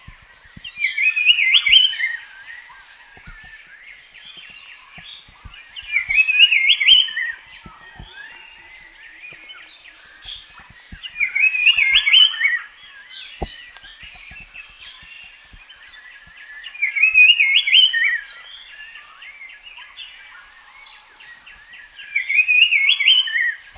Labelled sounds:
Brown-cheeked Fulvetta (Alcippe poioicephala)
- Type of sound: song
- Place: Song Phi Nong, Kaeng Krachan District, Phetchaburi, Thailand
- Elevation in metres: 110
- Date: 2022-04-08 08:00